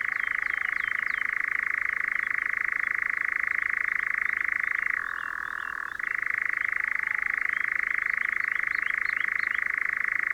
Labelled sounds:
European Nightjar (Caprimulgus europaeus)
- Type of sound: song